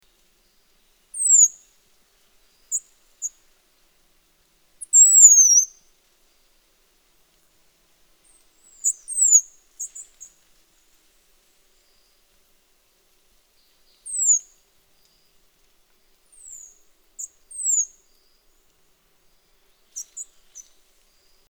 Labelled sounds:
Purplish-mantled Tanager (Iridosornis porphyrocephalus)
- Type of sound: call, song
- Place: Chical road, Carchi, Ecuador
- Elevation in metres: 2300
- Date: 2011-08-01 09:35
- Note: response to playback; song and various call types from one of a pair